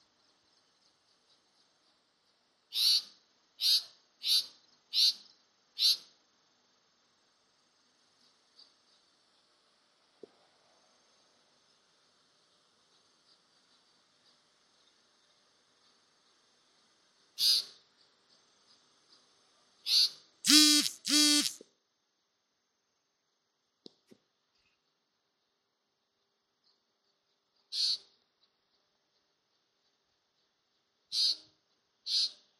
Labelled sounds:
Bay-backed Shrike (Lanius vittatus)